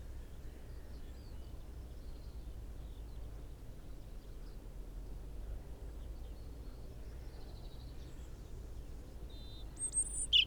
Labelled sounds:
European Robin (Erithacus rubecula)
- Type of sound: song